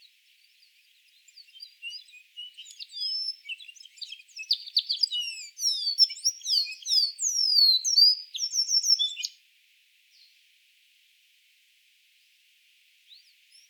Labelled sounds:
Atlantic Canary (Serinus canaria)
- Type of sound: song
- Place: Orotava Valley (near Puerto de la Cruz), Santa Cruz de Tenerife, Canarias, Spain
- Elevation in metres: 90
- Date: 2021-12-01 18:53